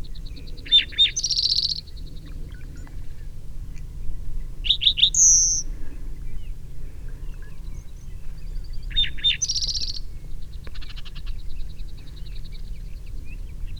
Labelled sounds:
Spotted Towhee (Pipilo maculatus)